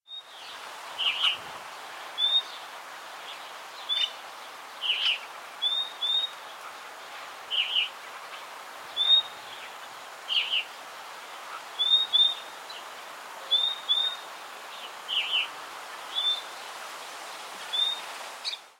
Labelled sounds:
Purple-throated Euphonia (Euphonia chlorotica)
- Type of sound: song
- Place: Eldorado, Mato Grosso do Sul state, Brazil
- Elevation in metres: 340
- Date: 2011-12-14 16:10